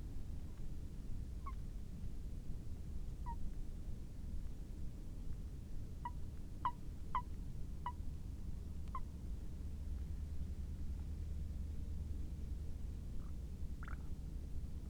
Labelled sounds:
Common Toad (Bufo bufo)
- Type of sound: advertisement call